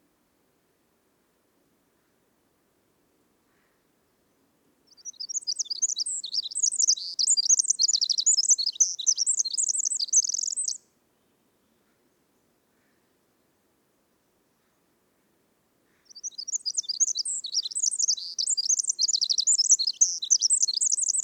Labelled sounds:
Pacific Wren (Troglodytes pacificus)
- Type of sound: song